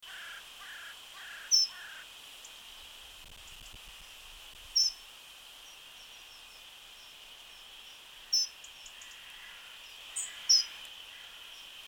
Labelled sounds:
Dunnock (Prunella modularis)
- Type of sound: alarm call
- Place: Old Woking, Surrey, England, United Kingdom
- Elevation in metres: 20